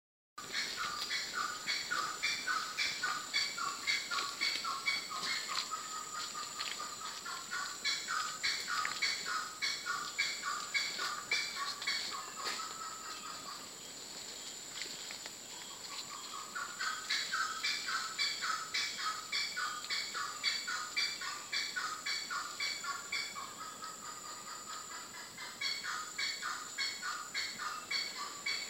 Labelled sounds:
Brown Wood Rail (Aramides wolfi)
- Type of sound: song
- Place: Ensenada de Utría National Park-headquarters, Colombia
- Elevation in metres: 0
- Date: 2014-09-26 07:00